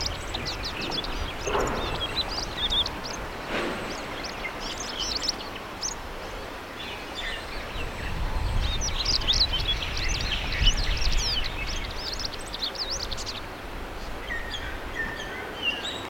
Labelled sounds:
Yellow Canary (Crithagra flaviventris)
- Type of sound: song
- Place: Jamestown, Jamestown, Saint Helena, United Kingdom
- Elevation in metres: 40
- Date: 2016-04-18 09:30